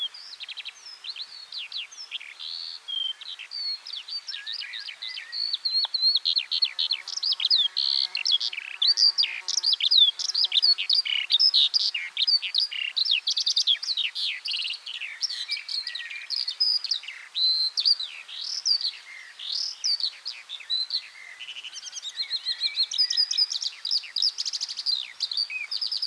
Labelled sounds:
Eurasian Skylark (Alauda arvensis)
- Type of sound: flight call, song
- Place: Uckermark (near Zichow), Brandenburg, Germany
- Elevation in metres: 10
- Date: 2016-05-27 16:00